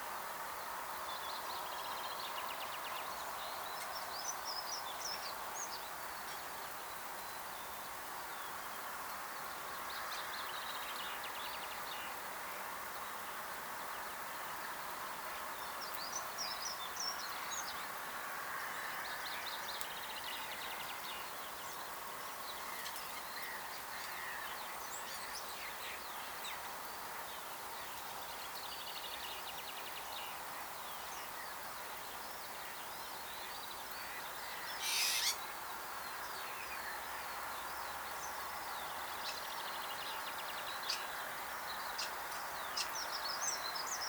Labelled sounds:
Common Starling (Sturnus vulgaris)